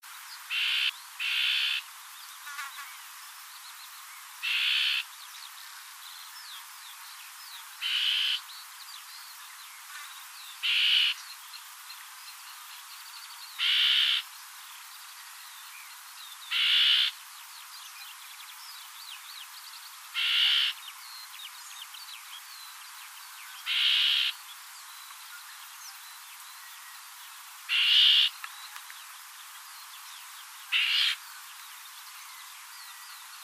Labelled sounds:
Common Whitethroat (Curruca communis)
- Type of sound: alarm call
- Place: Baziège, Haute-Garonne, Midi-Pyrénées, France
- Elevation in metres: 200
- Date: 2013-07-14 07:30